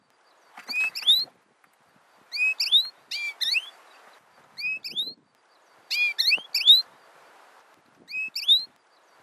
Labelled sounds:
Drakensberg Siskin (Crithagra symonsi)
- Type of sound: song
- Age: adult
- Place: Senqu Local Municipality, Drakensberg District, Eastern Cape, South Africa
- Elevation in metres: 2500
- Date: 2019-11-02 13:30
- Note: Bird calling from a wire fence in response to playback on the top of a Naude's Nek Pass in late spring